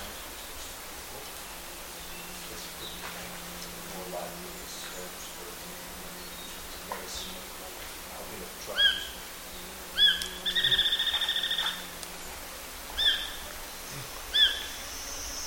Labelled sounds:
Sulawesi Drongo (Dicrurus montanus)
- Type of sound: song